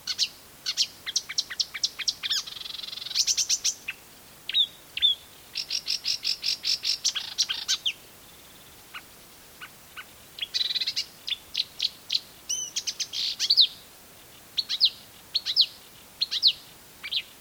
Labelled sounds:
Marsh Warbler (Acrocephalus palustris)
- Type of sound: song